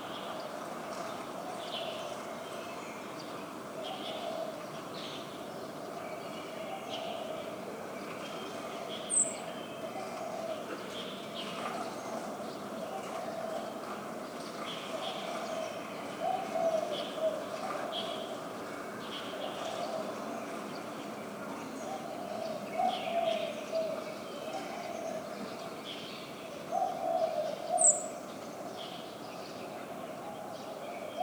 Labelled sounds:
Pale Thrush (Turdus pallidus)
- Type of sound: call